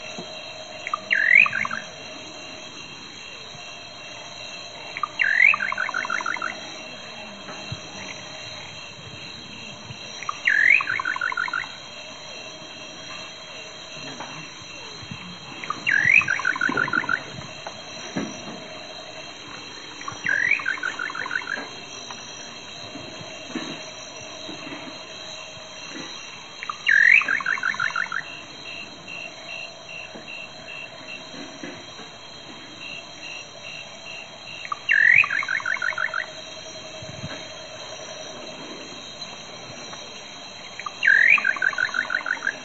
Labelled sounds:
Little Nightjar (Setopagis parvula)
- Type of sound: song